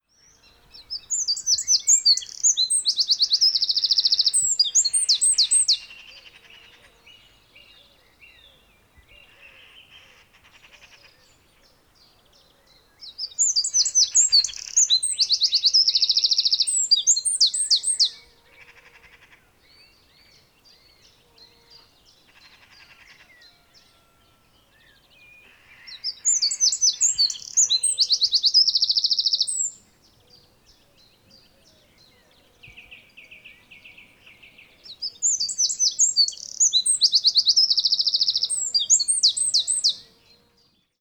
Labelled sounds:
Eurasian Wren (Troglodytes troglodytes)
- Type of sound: song
- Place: Vaour, Tarn, Occitanie, France
- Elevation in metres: 420
- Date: 2018-04-15 11:00
- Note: Same bird as XC521557